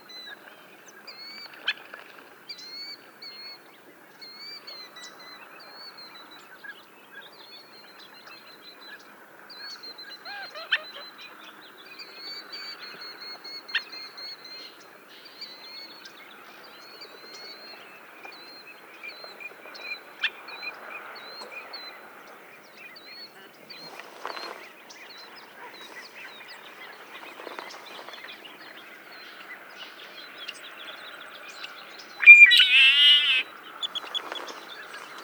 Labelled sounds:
Red-winged Blackbird (Agelaius phoeniceus)